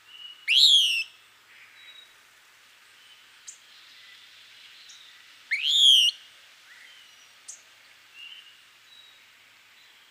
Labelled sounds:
Thick-billed Kingbird (Tyrannus crassirostris)
- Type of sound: call